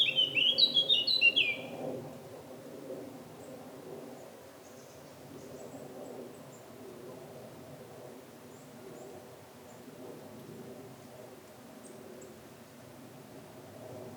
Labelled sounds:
Eurasian Blackcap (Sylvia atricapilla)